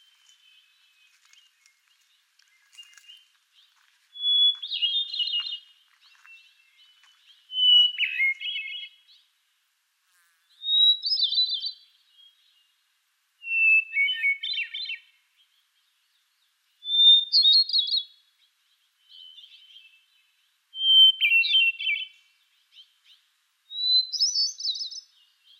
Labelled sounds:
Hermit Thrush (Catharus guttatus)